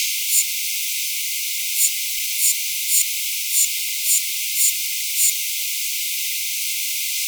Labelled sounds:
Albarracin Mountain Bush-cricket (Antaxius kraussii)
- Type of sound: calling song
- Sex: male
- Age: adult
- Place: Teruel, above Villaroya de los Pinares, Spain
- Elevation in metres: 1300
- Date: 1980-10-01
- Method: studio recording
- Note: Filename: atkr8006.wav; tape no.: U20/80r; schlechte Aufnahme